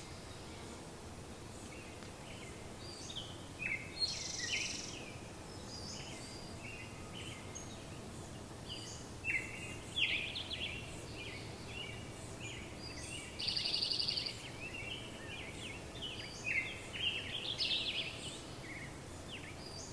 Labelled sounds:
Black-headed Grosbeak (Pheucticus melanocephalus)